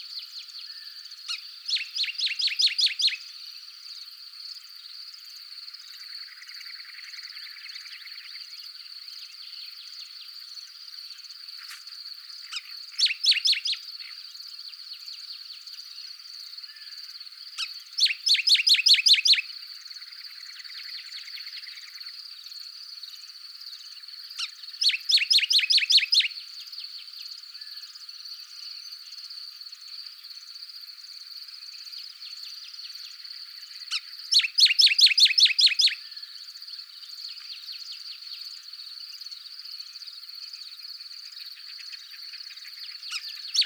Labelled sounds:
Canyon Towhee (Melozone fusca)
- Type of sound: song